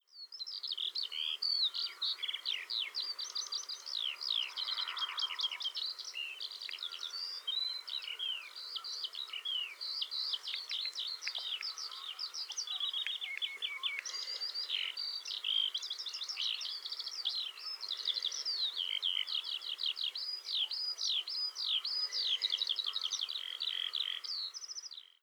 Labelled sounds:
Eurasian Skylark (Alauda arvensis)
- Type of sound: song
- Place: Werkendam, Werkendam, Noord-Brabant, Netherlands
- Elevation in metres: 0
- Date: 2017-05-13 11:00
- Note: highpass filter, dijk met gras, adult, male